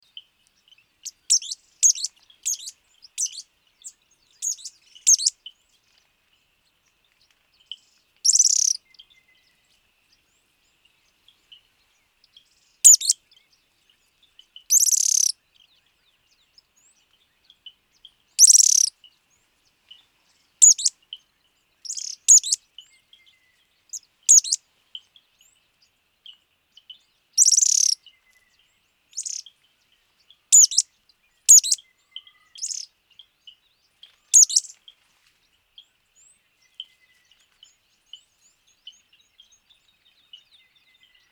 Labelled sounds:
Agile Tit-Tyrant (Uromyias agilis)
- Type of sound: song
- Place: Acanama, Loja, Ecuador
- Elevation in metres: 3300
- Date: 2013-02-01 06:10
- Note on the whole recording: natural vocalizations from a pair of birds moving low in dense roadside bamboo right at treeline. I think these vocalizations are transition from more stereotyped dawn song into daytime calls